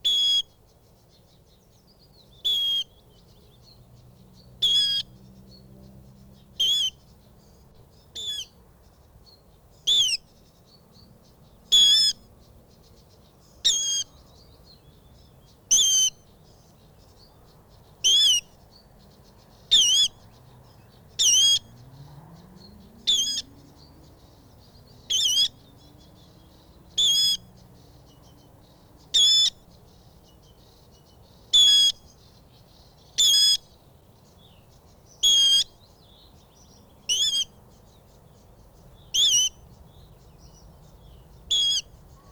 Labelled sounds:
Water Rail (Rallus aquaticus)